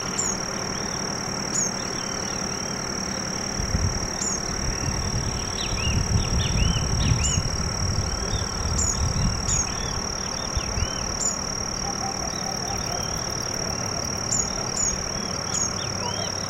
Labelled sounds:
White-rimmed Warbler (Myiothlypis leucoblephara)
- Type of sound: song
- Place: Laguna del Diario, Maldonado, Departamento de Maldonado, Uruguay
- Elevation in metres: 0
- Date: 2017-04-15 09:49
- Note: Also known as white-browed warbler. Recorded at a range of about 4 meters in reeds at the edge of the laguna. Also photographed. Equipment: Sony PCM-M10 recorder and a Sennheiser ME67 microphone. Edits to the file: trimmed